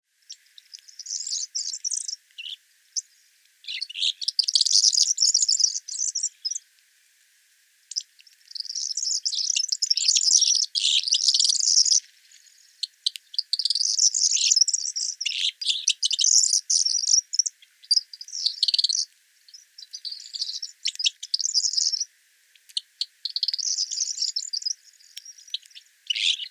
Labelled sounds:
Corn Bunting (Emberiza calandra)
- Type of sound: song
- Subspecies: calandra
- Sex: male
- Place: Gmina Dąbrówka (near Dąbrówka), wołomiński, mazowieckie, Poland
- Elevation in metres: 90
- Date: 2017-02-02 15:00
- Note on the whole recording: Subsong - communal singing